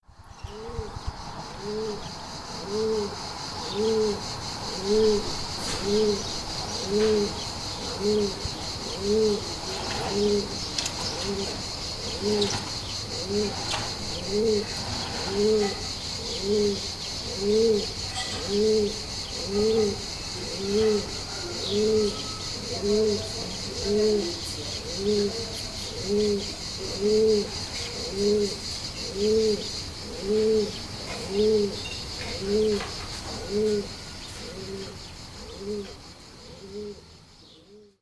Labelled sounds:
Rock Dove (Columba livia)
- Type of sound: call
- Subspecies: domestica
- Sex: male
- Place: Villa Mattoni, TE, Italy
- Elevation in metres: 260
- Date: 2021-07-04 08:00
- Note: Calling the female at the nest, on a roof